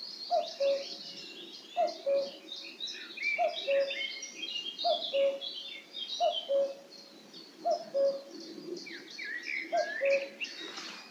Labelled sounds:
Common Cuckoo (Cuculus canorus)
- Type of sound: call, song
- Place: Westbroek, De Bilt, Utrecht, Netherlands
- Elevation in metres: 0
- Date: 2016-05-27 13:00